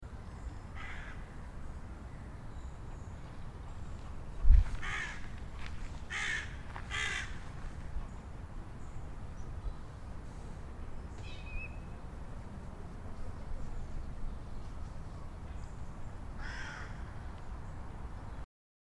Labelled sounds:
Carrion Crow (Corvus corone)
- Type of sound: call
- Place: Lyon, Rhône, Auvergne-Rhône-Alpes, France
- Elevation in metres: 170
- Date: 2018-11-04 09:30
- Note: Corneille posée et en vol